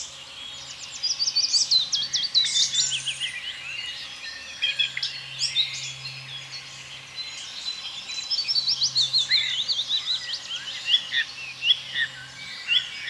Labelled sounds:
Willow Warbler (Phylloscopus trochilus)